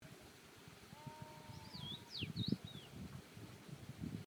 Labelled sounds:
Common Rosefinch (Carpodacus erythrinus)
- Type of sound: song
- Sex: male
- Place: Bigton, Shetland Islands, Scotland, United Kingdom
- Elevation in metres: 30
- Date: 2020-06-28 11:30
- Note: Song from migrant in willows along burn